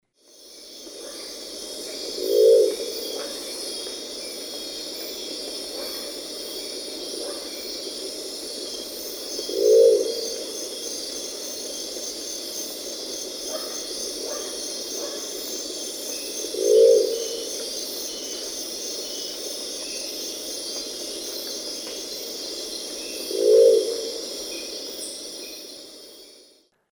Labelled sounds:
Crested Owl (Lophostrix cristata)
- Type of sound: song
- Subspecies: wedeli
- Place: Esmeraldas: Playa de Oro, foothill zone ca. 7 km E of village, Río Santiago, Ecuador
- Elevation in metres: 200
- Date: 1999-10-22